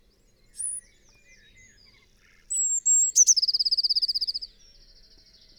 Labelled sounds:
Eurasian Blue Tit (Cyanistes caeruleus)
- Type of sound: song
- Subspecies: obscurus
- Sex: male
- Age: adult
- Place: Ryedale District (near Helperthorpe), North Yorkshire, England, United Kingdom
- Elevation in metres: 80
- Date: 2020-04-24 05:09
- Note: Blue tit song ... dpa 4060s in parabolic to MixPre3 ... not filtered ... background noise